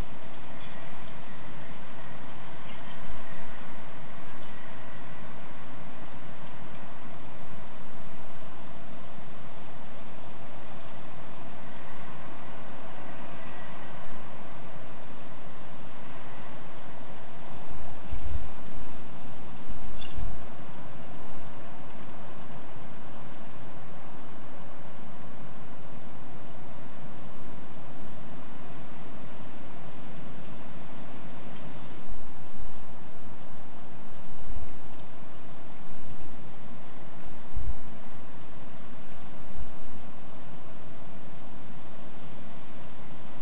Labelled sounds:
Tawny Owl (Strix aluco)